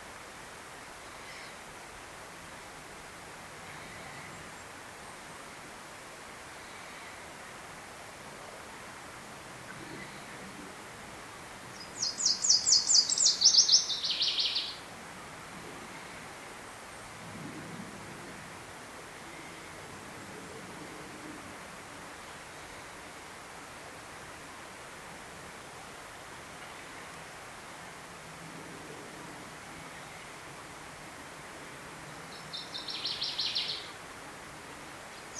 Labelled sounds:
Northern Waterthrush (Parkesia noveboracensis)
- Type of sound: song